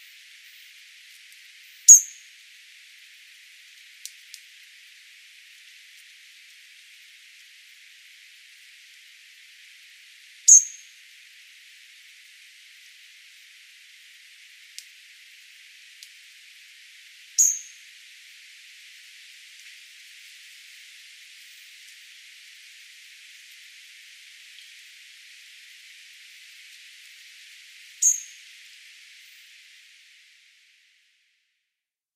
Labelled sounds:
White-rimmed Warbler (Myiothlypis leucoblephara)
- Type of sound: call
- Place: Serra dos Orgaos National Park. Teresopolis, Brazil
- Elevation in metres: 1400
- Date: 2015-11-03 13:00